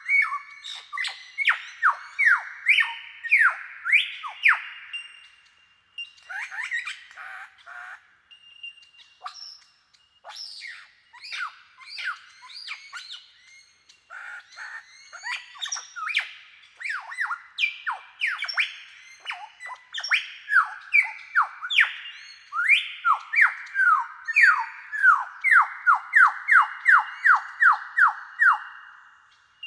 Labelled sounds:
Superb Lyrebird (Menura novaehollandiae)